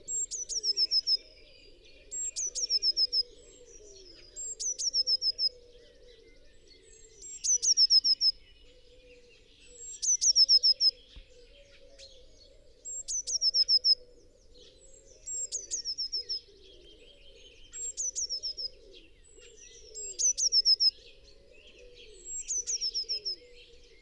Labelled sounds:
Eurasian Blue Tit (Cyanistes caeruleus)
- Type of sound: song